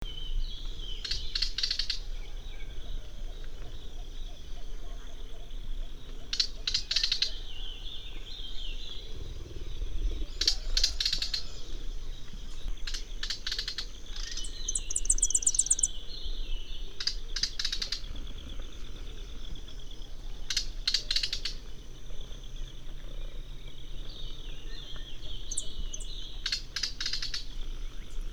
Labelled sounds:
Malagasy Brush Warbler (Nesillas typica)
- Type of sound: call
- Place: Moramanga, Toamasina, Madagascar
- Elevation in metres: 950
- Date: 2010-11-22 07:30